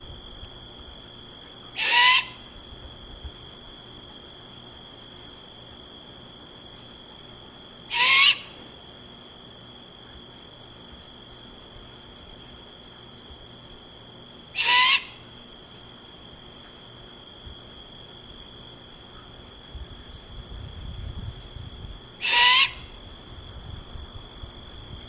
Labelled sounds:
Great Horned Owl (Bubo virginianus)
- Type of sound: begging call
- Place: East Loma Alta Drive, Altadena, Los Angeles County, California, United States
- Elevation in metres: 460
- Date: 2016-09-19 23:01